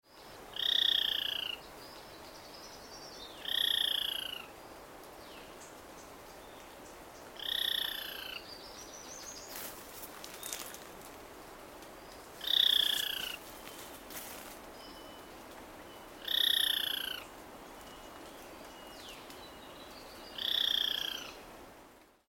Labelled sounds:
Pale-bellied Tapaculo (Scytalopus griseicollis)
- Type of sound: rattle call (alarm ?)
- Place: Paramo de Tama, Betania (Tachira), Venezuela
- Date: 2008-08-07